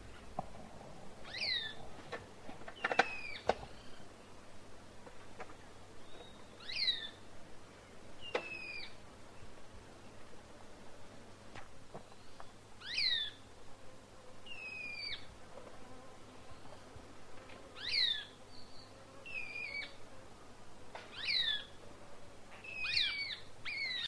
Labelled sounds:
Maranon Spinetail (Synallaxis maranonica)